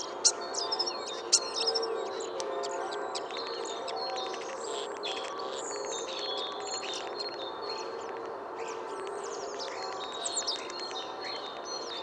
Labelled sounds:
Common Starling (Sturnus vulgaris)
- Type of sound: song